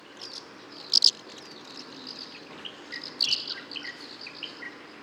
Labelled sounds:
Asian House Martin (Delichon dasypus)
- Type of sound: call
- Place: Slamaw, Taiwan
- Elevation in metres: 1900
- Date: 2020-06-21 08:30